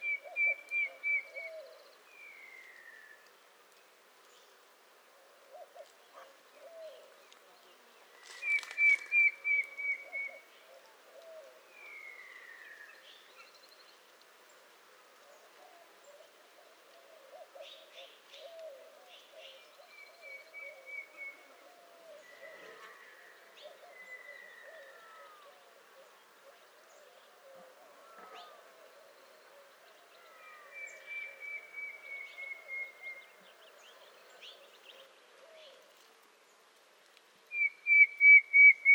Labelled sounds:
Montezuma Quail (Cyrtonyx montezumae)